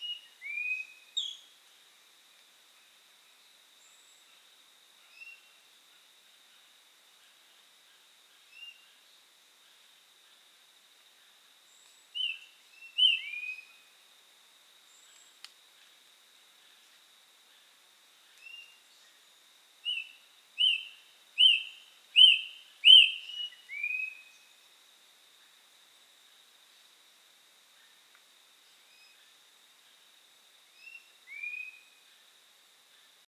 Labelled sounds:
Rusty-breasted Cuckoo (Cacomantis sepulcralis)
- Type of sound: song